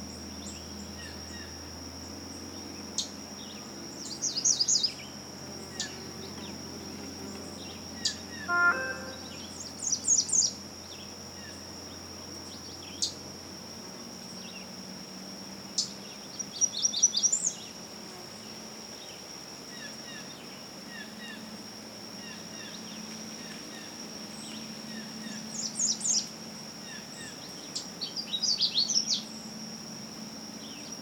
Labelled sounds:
Canada Warbler (Cardellina canadensis)